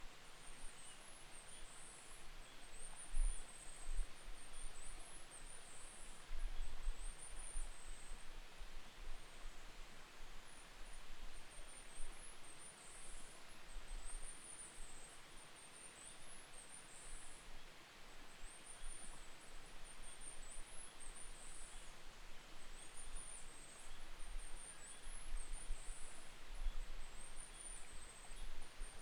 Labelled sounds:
Chestnut-capped Brushfinch (Arremon brunneinucha)
- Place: Villamaría, Caldas, Colombia
- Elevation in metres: 2300
- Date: 2021-02-26 06:30